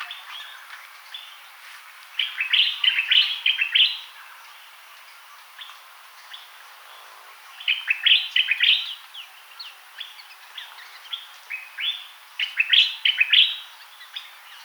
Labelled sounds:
Common Bulbul (Pycnonotus barbatus)
- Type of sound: call
- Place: Coagri, Quinhámel, Biombo, Guinea-Bissau
- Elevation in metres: 10
- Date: 2020-02-13 08:00